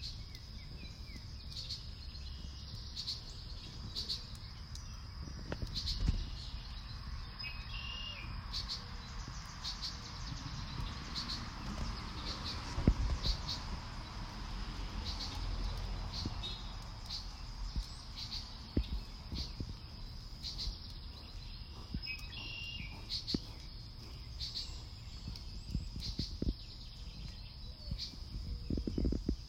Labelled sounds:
Red-winged Blackbird (Agelaius phoeniceus)
- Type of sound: song